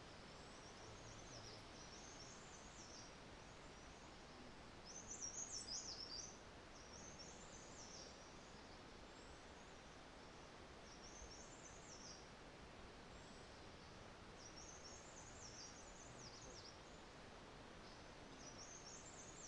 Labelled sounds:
Kloss's Leaf Warbler (Phylloscopus ogilviegranti)
- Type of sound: song